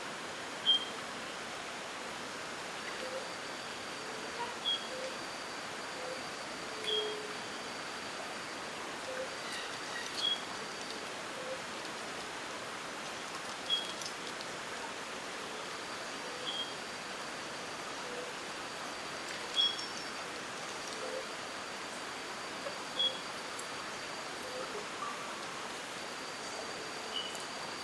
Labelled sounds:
Fiery-capped Manakin (Machaeropterus pyrocephalus)
- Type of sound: call
- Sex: male
- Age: adult
- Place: Taquaral de Goiás, Taquaral de Goiás, Goiás, Brazil
- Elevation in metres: 750
- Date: 2022-06-26 9:27